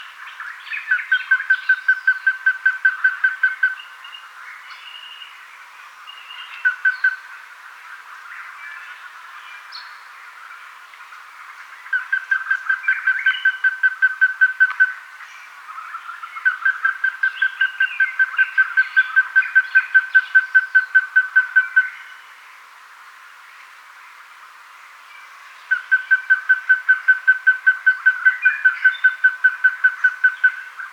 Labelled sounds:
Yellow-throated Tinkerbird (Pogoniulus subsulphureus)
- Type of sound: song
- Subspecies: flavimentum
- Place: Ajebandele, Ijebu East, Ogun State, Nigeria
- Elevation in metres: 80
- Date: 2018-02-01 10:00
- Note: rather short series of song in this recording